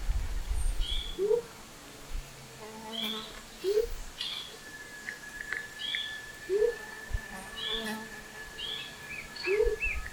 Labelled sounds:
Amazonian Motmot (Momotus momota)
- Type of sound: song
- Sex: female
- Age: adult
- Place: Sinop, Mato Grosso, Estrada Clotilde, Brazil
- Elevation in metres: 380
- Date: 2022-09-17 6:52
- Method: in the hand